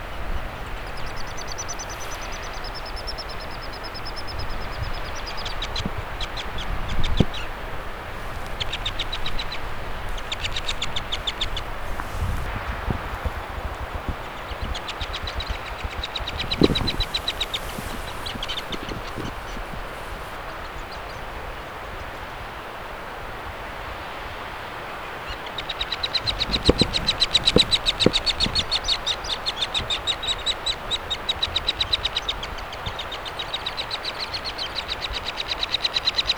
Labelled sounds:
White-chinned Petrel (Procellaria aequinoctialis)